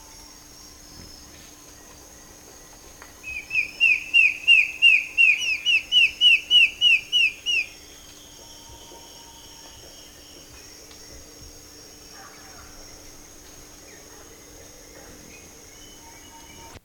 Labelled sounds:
Black-headed Antbird (Percnostola rufifrons)